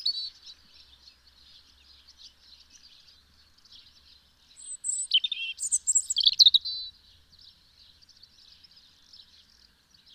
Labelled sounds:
European Robin (Erithacus rubecula)
- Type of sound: song